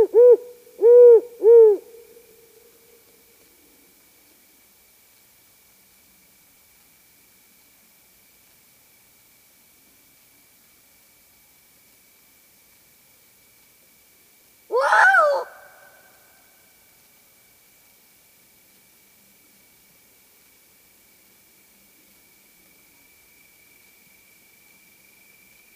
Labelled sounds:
Great Horned Owl (Bubo virginianus)